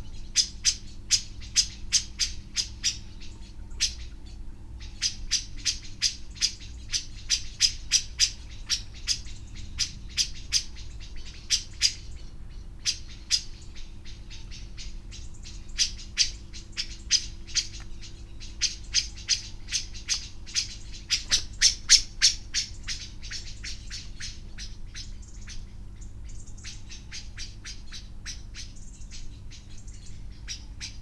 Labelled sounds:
Common Blackbird (Turdus merula)